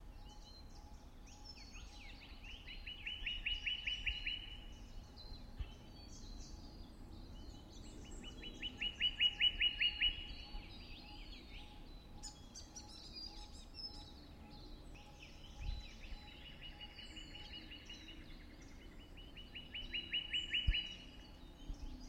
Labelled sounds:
White-throated Treecreeper (Cormobates leucophaea)
- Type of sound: call
- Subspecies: leucophaea
- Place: Moggill State Forest, Australia
- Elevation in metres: 200
- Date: 2011-08-04